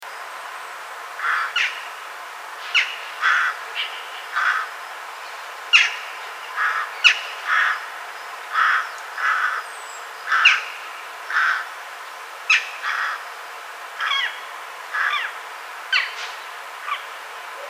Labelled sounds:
Rook (Corvus frugilegus)
- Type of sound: call, flight call
- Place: Montpellier, Hérault, Occitanie, France
- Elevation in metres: 40
- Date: 2023-01-14 08:20